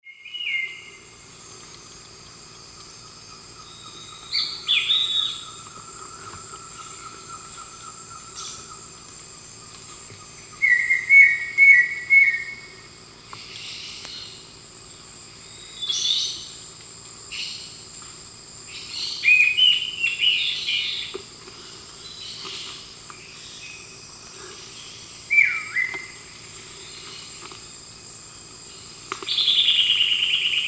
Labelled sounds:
Lawrence's Thrush (Turdus lawrencii)
- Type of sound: song
- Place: Sucumbíos: 'Sacha Lodge', n bank Río Napo, Ecuador
- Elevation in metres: 230
- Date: 1995-02-15 09:30